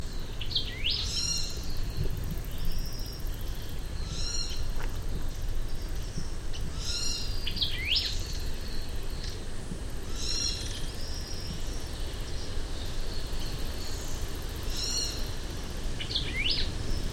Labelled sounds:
White-eyed Vireo (Vireo griseus)
- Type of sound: song
- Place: Rancho Isla, Papantla, Veracruz, Mexico
- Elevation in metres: 180
- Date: 2017-01-22 12:00